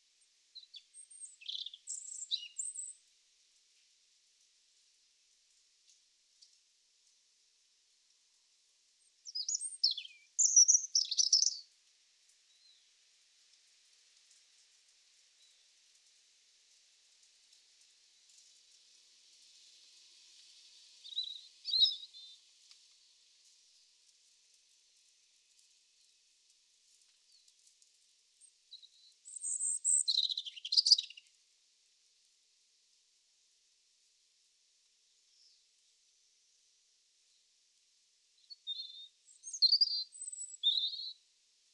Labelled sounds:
European Robin (Erithacus rubecula)
- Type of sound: song